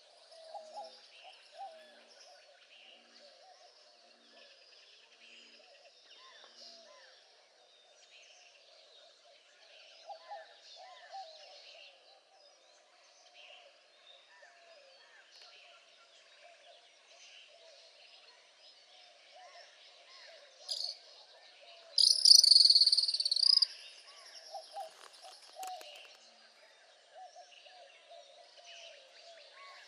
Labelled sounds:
Tropical Kingbird (Tyrannus melancholicus)
- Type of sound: call